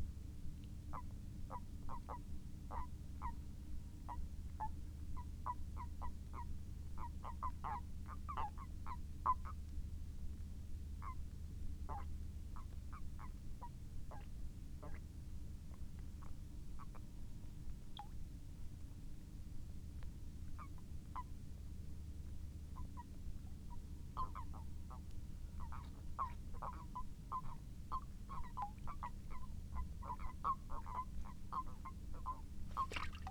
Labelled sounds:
Common Toad (Bufo bufo)
- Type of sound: advertisement call